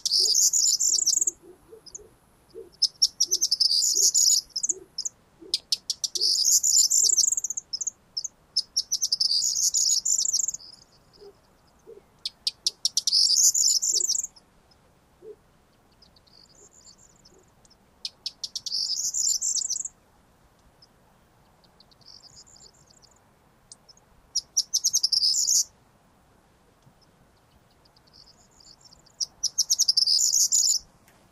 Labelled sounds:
Corn Bunting (Emberiza calandra)
- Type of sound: song